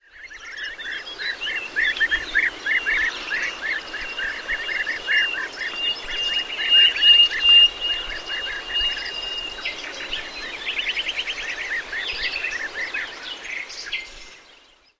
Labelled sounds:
European Bee-eater (Merops apiaster)
- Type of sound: call
- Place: Lespignan, France
- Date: 2012-05-27 6:15
- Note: fly call